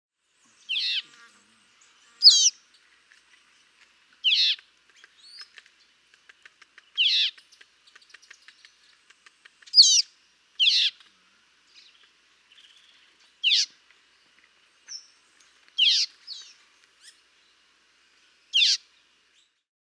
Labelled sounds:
Thick-billed Euphonia (Euphonia laniirostris)